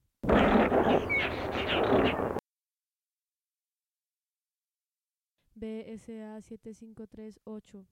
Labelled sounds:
Apolinar's Wren (Cistothorus apolinari)
- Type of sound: call, song
- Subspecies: apolinari
- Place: Humedal de Tibanica, Bosa, Bogotá D.C., Colombia
- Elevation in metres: 2546
- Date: 2000-06-01